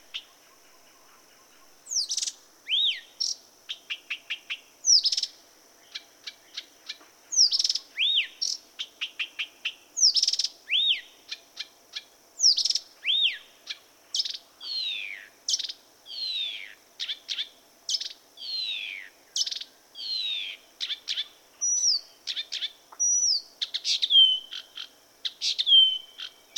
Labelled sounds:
Blyth's Reed Warbler (Acrocephalus dumetorum)